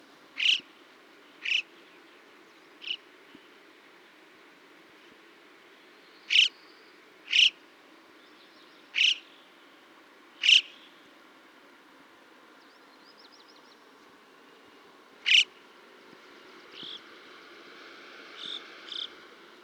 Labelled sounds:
Alpine Chough (Pyrrhocorax graculus)
- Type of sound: call, flight call, rolled call
- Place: Le Reposoir, Haute-Savoie, Auvergne-Rhône-Alpes, France
- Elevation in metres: 2100
- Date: 2020-06-08 7:00